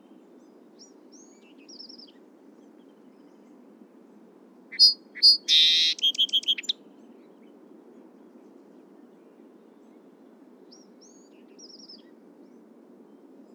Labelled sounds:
Song Sparrow (Melospiza melodia)
- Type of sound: song